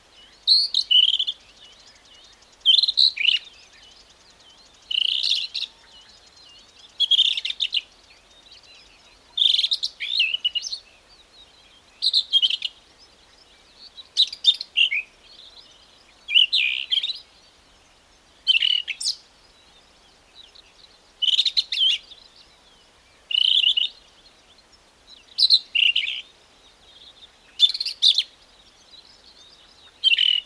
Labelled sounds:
Rufous-tailed Scrub Robin (Cercotrichas galactotes)
- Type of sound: song